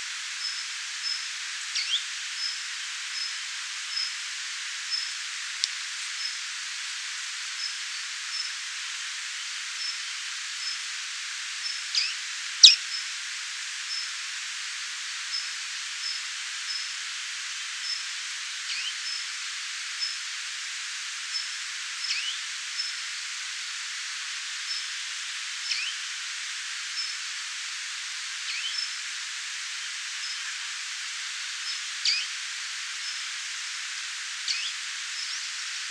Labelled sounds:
Pallas's Leaf Warbler (Phylloscopus proregulus)
- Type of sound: call